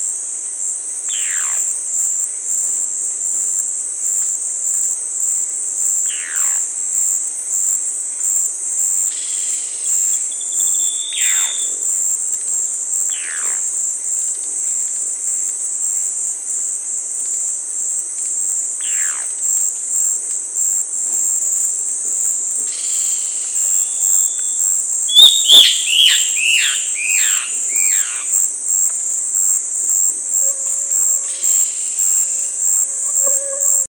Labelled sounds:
Reddish-winged Bare-eye (Phlegopsis erythroptera)